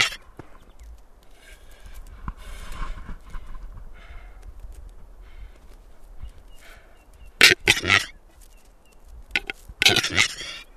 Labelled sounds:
Western Capercaillie (Tetrao urogallus)
- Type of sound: call